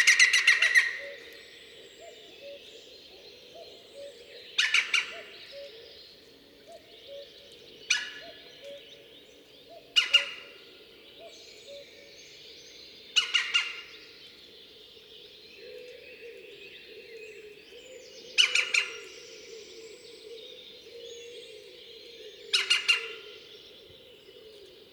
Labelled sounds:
European Green Woodpecker (Picus viridis)
- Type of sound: alarm call